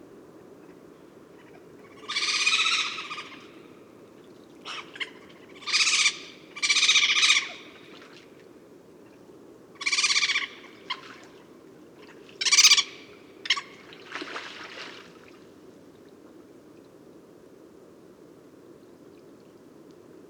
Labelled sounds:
Little Grebe (Tachybaptus ruficollis)
- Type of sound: song
- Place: Penderi, Valles pagasts, Latvia
- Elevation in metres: 40
- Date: 2007-03-17 00:07
- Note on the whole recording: Splash dives. Possibly an agitated pair